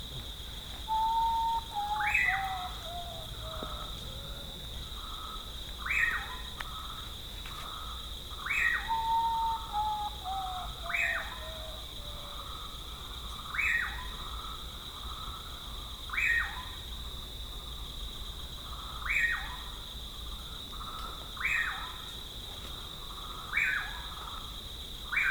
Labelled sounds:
Common Potoo (Nyctibius griseus)
- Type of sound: song
- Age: adult
- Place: Taquaral de Goiás, Taquaral de Goiás, Goiás, Brazil
- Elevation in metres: 750
- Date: 2023-07-20 6:10
- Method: in the hand